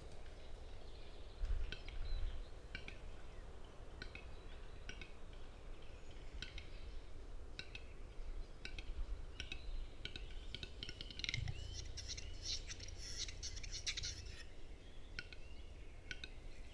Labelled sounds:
Western Capercaillie (Tetrao urogallus)
- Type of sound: song